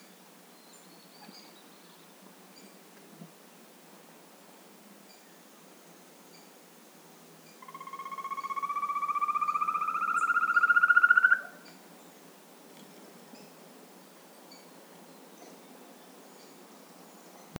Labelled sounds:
Rufous-tailed Antthrush (Chamaeza ruficauda)
- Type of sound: song